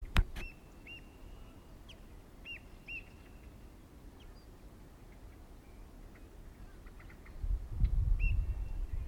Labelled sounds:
Pied Avocet (Recurvirostra avosetta)
- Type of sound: alarm call, flight call
- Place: Didim, Aydın, Turkey
- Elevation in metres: 0
- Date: 2021-11-19 11:30
- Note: A few birds feeding on the lake were flying and landing again occasionally